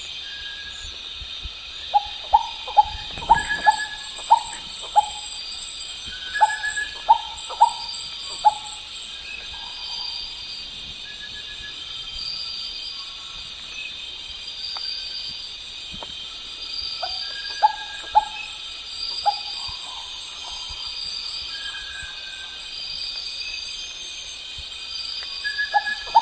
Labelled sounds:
Dulit Frogmouth (Batrachostomus harterti)
- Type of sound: call